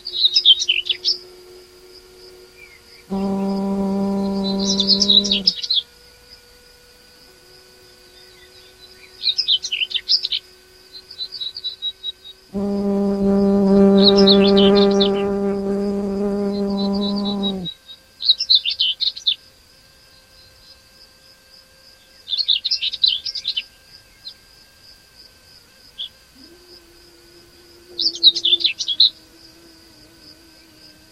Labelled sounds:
Common Whitethroat (Curruca communis)
- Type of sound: song